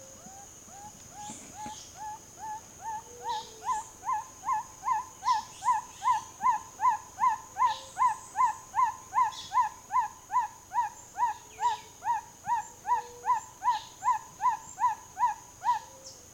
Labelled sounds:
Black-tailed Trogon (Trogon melanurus)